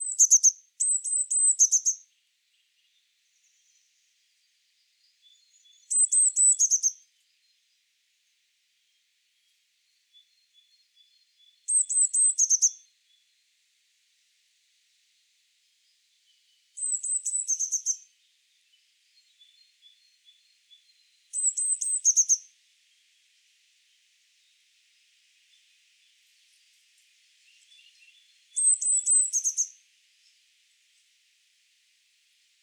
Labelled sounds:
Eurasian Blue Tit (Cyanistes caeruleus)
- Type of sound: call
- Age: adult
- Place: Fontaine-le-Comte, Vienne, Nouvelle-Aquitaine, France
- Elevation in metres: 140
- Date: 2020-04-04 11:24